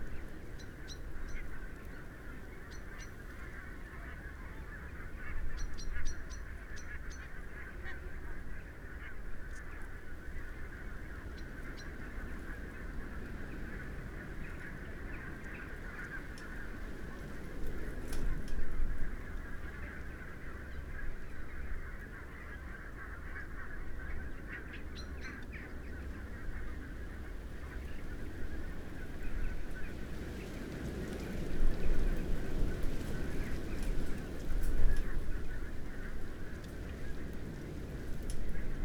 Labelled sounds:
Barnacle Goose (Branta leucopsis)